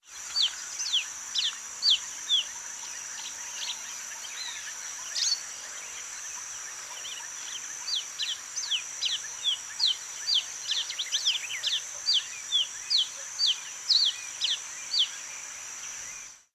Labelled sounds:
Chestnut-bellied Seedeater (Sporophila castaneiventris)
- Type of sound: song
- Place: Tarapoto, San Martín, Peru
- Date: 2008-01-01 18:45
- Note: ID certainty 100%. (Archiv. tape 524 side A track 165 seq. A)